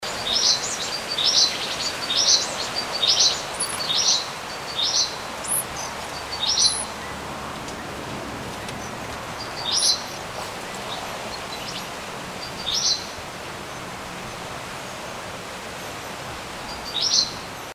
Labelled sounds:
Cabanis's Wren (Cantorchilus modestus)
- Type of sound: call
- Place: Costa Rica Hotel Bougainvillea, San Jose, Costa Rica
- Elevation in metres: 1200
- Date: 2012-06-28